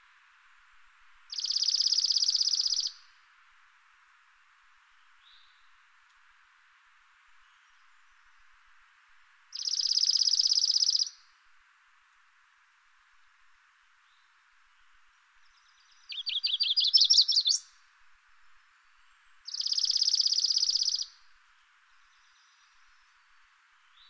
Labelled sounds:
Dark-eyed Junco (Junco hyemalis)
- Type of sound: song
- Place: Spruce-Fir Nature Trail, Great Smoky Mountains NP, North Carolina, United States
- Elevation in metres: 1740
- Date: 2008-05-23 18:57